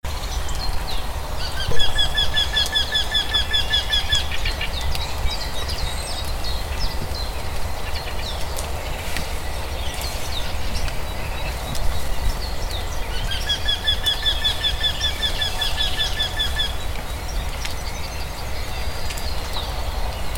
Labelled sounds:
Eurasian Wryneck (Jynx torquilla)
- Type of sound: song
- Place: Lipník nad Bečvou, Přerov, Olomoucký kraj, Czech Republic
- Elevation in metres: 340
- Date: 2019-04-07 10:30